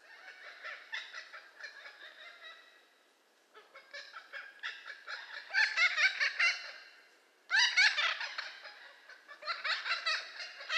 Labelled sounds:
Thick-billed Parrot (Rhynchopsitta pachyrhyncha)
- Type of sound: call